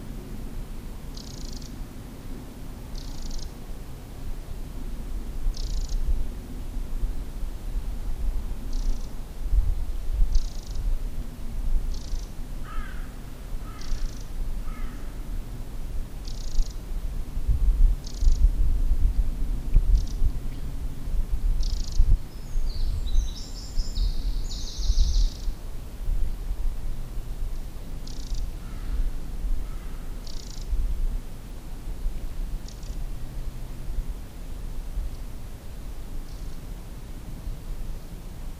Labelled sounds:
Eurasian Wren (Troglodytes troglodytes)
- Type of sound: call, song
- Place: Parentis-en-Born, Landes forest, Aquitaine, France
- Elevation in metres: 40
- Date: 2016-02-04 11:00
- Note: Calls coming from the low vegetation in a patch of pines while we were walking at the edge of the foret